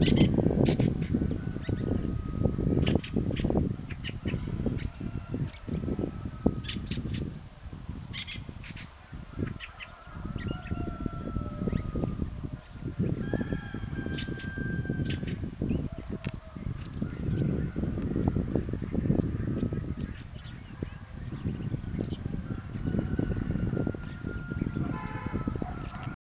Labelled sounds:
Fieldfare (Turdus pilaris)
- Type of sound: song